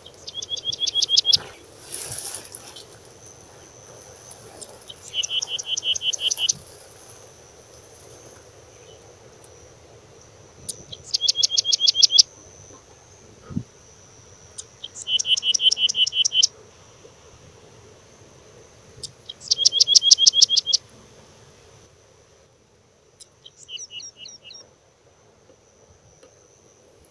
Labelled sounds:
Grass Wren (Cistothorus platensis)
- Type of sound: song